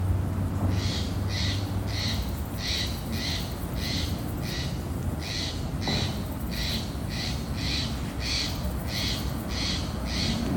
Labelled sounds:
Steller's Jay (Cyanocitta stelleri)
- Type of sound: call
- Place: DeLaveaga Park (near Santa Cruz), Santa Cruz County, California, United States
- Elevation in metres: 60
- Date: 2020-07-08 20:14
- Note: This recording was modified by removing extraneous handling noise and boosting the volume. I didn't see these birds, but it sounded as though they were in the canopy of the forest near the path I was on. This forest is largely made up of coast live oak, but it also has other species such as California beaked hazelnut, Monterey cypress, willows, and California bay laurel. I heard these birds calling for some time, though I'm not sure what the behavioral context is for these loud calls. Maybe they were mobbing a predator? Not sure. Though the weather was clear, light conditions, particularly in the forest, were rapidly approaching those of the night